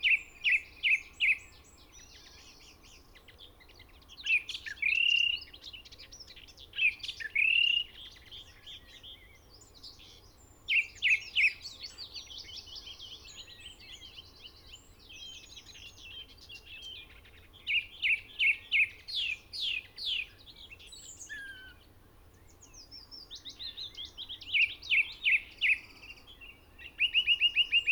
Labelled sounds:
Song Thrush (Turdus philomelos)
- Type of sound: song